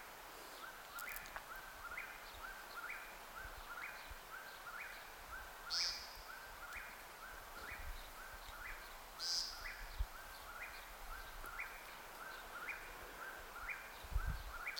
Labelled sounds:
American Woodcock (Scolopax minor)